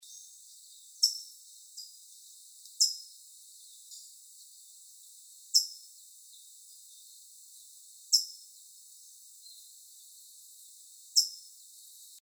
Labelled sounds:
Masked Crimson Tanager (Ramphocelus nigrogularis)
- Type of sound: call
- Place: Finca San Jorge, Morelia/Caquetá, Colombia
- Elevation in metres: 240
- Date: 2021-03-05 09:30